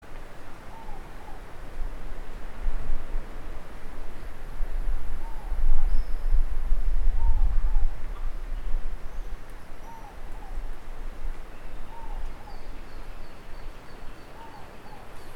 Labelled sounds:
Inca Dove (Columbina inca)
- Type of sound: song
- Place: Hacienda Dorada, Guanacaste, Costa Rica
- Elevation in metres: 20
- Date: 2017-01-19 08:00